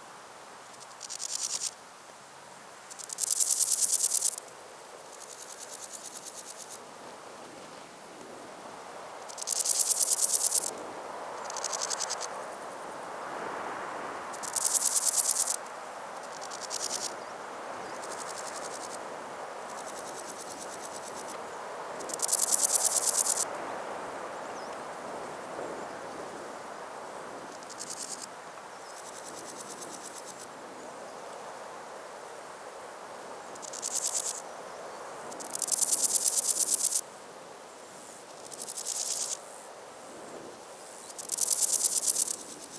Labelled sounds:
Chorthippus binotatus
- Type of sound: calling song